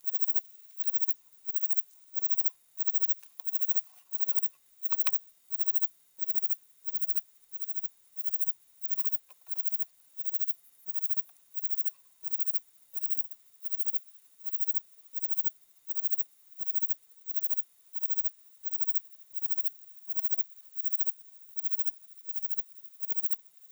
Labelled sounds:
Grey Bush-Cricket (Platycleis albopunctata)
- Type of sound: calling song, courtship song
- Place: Arrondissement de Narbonne (near Maisons), Aude, Occitanie, France
- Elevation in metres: 850
- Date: 2023-07-11 00:30